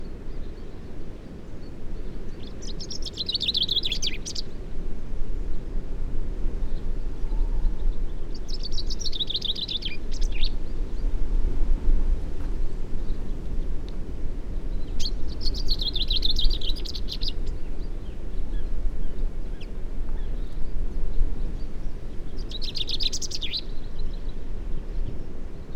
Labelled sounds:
Common Chaffinch (Fringilla coelebs)
- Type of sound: song
- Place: Ryedale District (near West Lutton), North Yorkshire, England, United Kingdom
- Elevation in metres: 100
- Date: 2016-02-22 08:11